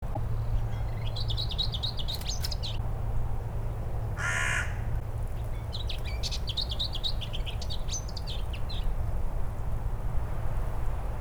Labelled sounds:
Lesser Whitethroat (Curruca curruca)
- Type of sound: song
- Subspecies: blythi
- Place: Noyabrsk, Gorod Noyabr'sk, Yamalo-Nenetskiy, Russian Federation
- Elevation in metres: 90
- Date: 2018-05-31 10:00